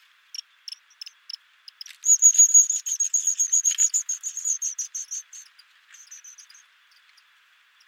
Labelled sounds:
Andean Tit-Spinetail (Leptasthenura andicola)
- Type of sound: begging call, begging calls for fledglings in nest
- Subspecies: extima
- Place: Laguna #3, Complejo de Lagunas de Sevilla, Sierra Nevada de Santa Marta, Ciénaga, Magdalena, Colombia
- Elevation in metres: 3800
- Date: 2016-12-18 14:00